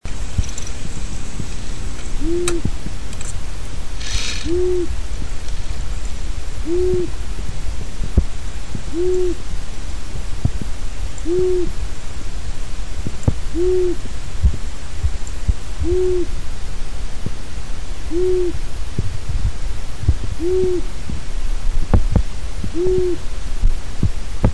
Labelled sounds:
Long-eared Owl (Asio otus)
- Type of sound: call, song
- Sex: male
- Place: Kostenyovo, Taldomsky District, Moskovskaya oblast, Russian Federation
- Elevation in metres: 30
- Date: 2007-04-14 23:30